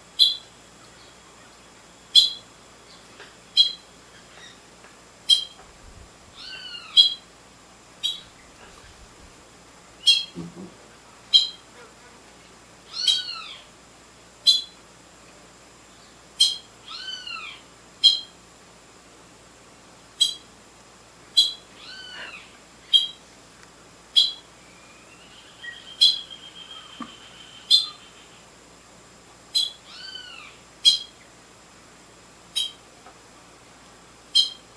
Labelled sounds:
White-lined Tanager (Tachyphonus rufus)
- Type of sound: song